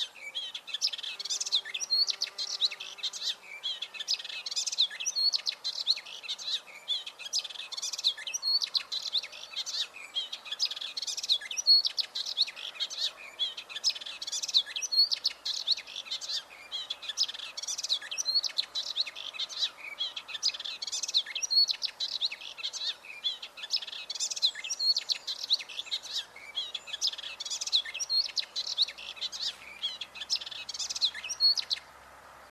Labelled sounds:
Melodious Warbler (Hippolais polyglotta)
- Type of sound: song